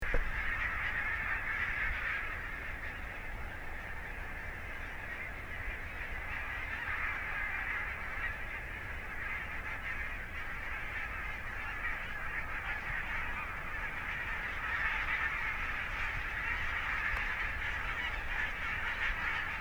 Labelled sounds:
Barnacle Goose (Branta leucopsis)
- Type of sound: flight call
- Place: Virkie, Shetland Islands, Scotland, United Kingdom
- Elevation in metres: 10
- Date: 2019-09-27 06:30
- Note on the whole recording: Calls from flock of 1000+ leaving roost